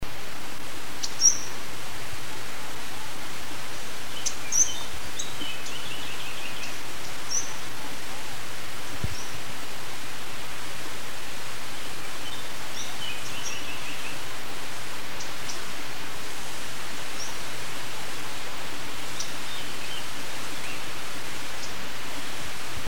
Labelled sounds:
White-winged Tanager (Piranga leucoptera)
- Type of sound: call
- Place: Tapanti Wildlife Refuge, Costa Rica
- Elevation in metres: 1100
- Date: 2001-03-21 10:00